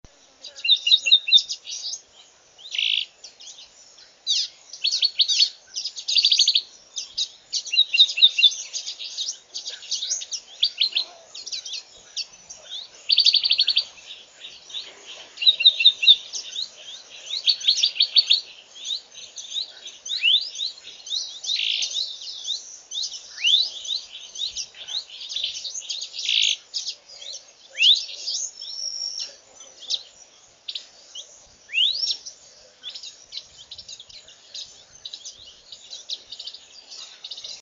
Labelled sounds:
Jameson's Firefinch (Lagonosticta rhodopareia)
- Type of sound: song
- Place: South Luangwa National Park Home, Zambia
- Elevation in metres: 510
- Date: 2005-04-02 06:15